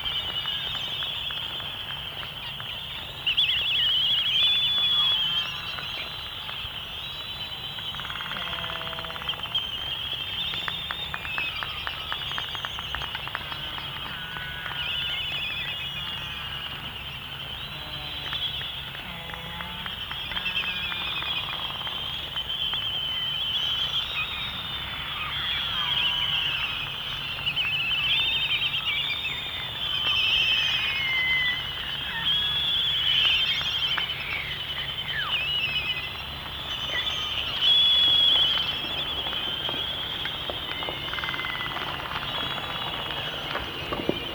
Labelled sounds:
Laysan Albatross (Phoebastria immutabilis)